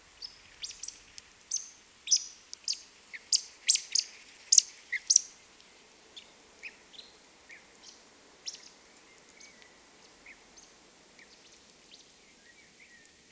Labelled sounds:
Eurasian Woodcock (Scolopax rusticola)
- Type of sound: alarm call, call, song
- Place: Rörsby, Uppsala, Uppsala län, Sweden
- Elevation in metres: 30
- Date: 2020-03-16 18:25
- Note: Two birds chasing a third. Very upset indeed!